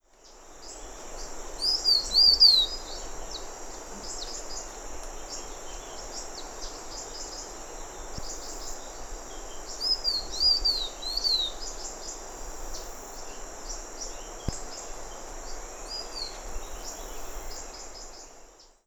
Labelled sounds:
Green Iora (Aegithina viridissima)
- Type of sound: song
- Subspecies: viridissima
- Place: Sarawak; Sri Aman Division, Batang Ai National Park, Lubang Baya field station, Malaysia
- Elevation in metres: 150
- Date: 2017-09-24 09:00
- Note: 'wee-see, wee-soo' song; secondary forest edge Field Number: SWK2017 JRS 10